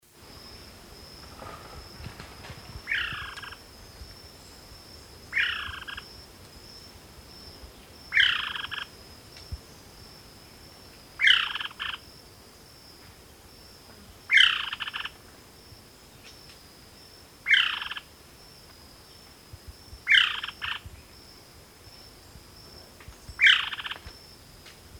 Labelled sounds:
Masked Trogon (Trogon personatus)
- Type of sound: call
- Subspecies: sanctaemartae
- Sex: male
- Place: Magdalena: San Lorenzo ridge, Sierra Nevada de Santa Marta, Colombia
- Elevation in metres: 1800
- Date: 2007-02-08 09:06
- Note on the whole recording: Humid forest. Krabbe (2008) cut 5. Tape reference: A 395-408, -418